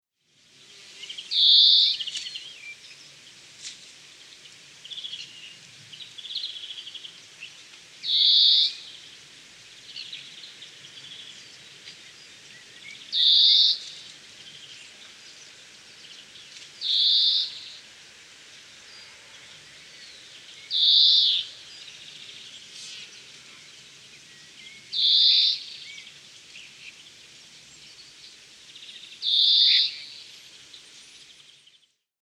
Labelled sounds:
European Greenfinch (Chloris chloris)
- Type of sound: call
- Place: Merelbeke (tuin), Oost-Vlaanderen, Belgium
- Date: 2011-04-02